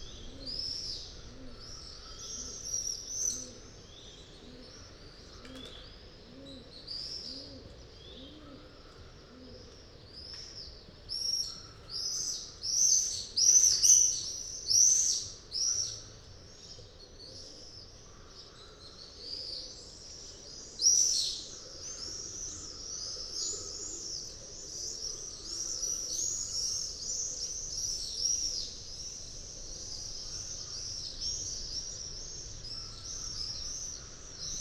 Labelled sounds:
Common Swift (Apus apus)